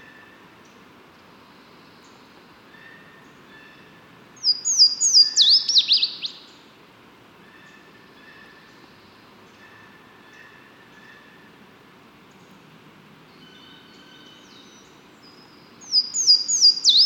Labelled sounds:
Louisiana Waterthrush (Parkesia motacilla)
- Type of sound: song